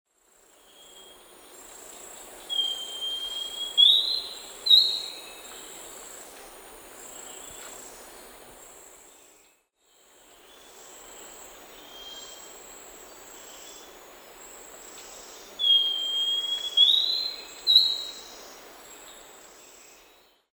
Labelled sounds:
Northern Schiffornis (Schiffornis veraepacis)
- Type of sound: song
- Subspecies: rosenbergi
- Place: Esmeraldas: Corriente Grande, Salto del Bravo, Río Bravo, Ecuador
- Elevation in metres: 180
- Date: 2001-03-27